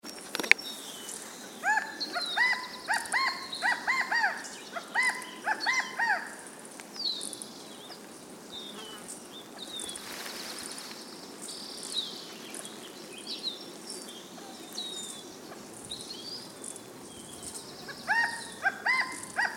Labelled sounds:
California Quail (Callipepla californica)
- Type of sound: call, song
- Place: Pinnacles National Park, San Benito County, California, United States
- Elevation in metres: 480
- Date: 2019-05-20 14:30